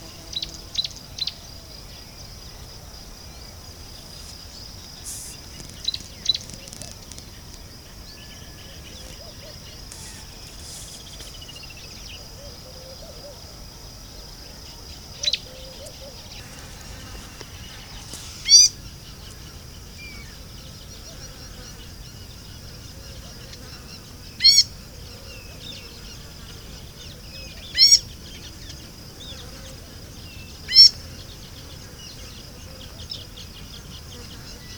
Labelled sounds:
Grey-backed Camaroptera (Camaroptera brevicaudata)